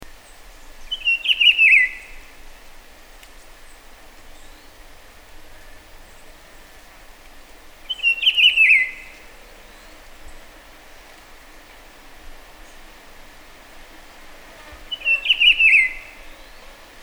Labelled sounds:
Rufous-browed Peppershrike (Cyclarhis gujanensis)
- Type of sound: canto
- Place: Mata do Pau Ferro, Areia-PB, Paraíba, Brazil
- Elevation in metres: 630
- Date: 2014-09-25 11:25
- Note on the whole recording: habitat:Mata Atlântica; recorder:Sony PCM-M10; microphone:Sennheiser ME-066; volume setting:??; weather:Ensolarado